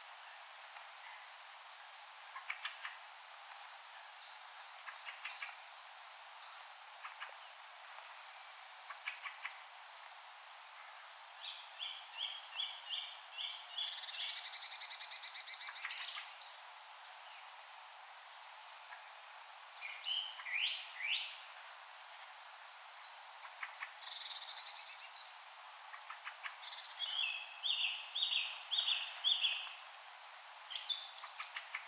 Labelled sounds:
Fieldfare (Turdus pilaris)
- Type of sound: call